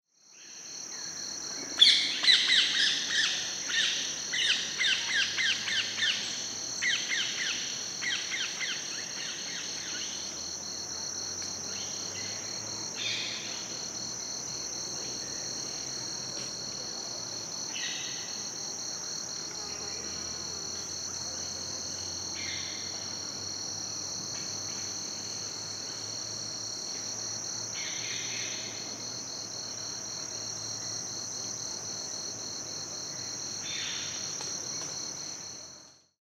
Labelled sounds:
Rose-ringed Parakeet (Psittacula krameri)
- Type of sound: call
- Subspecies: borealis
- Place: Bardiya National Park, Bardiya, Lumbini Province, Nepal
- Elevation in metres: 170
- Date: 2023-02-25 07:00